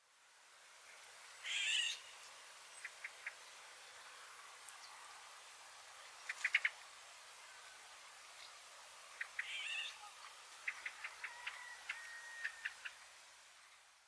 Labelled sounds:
Eurasian Golden Oriole (Oriolus oriolus)
- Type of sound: call
- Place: Asserans, Farges, Ain, France
- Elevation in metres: 460
- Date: 2014-08-01 08:30
- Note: Two birds flying over (only one calling), prob. part of a local family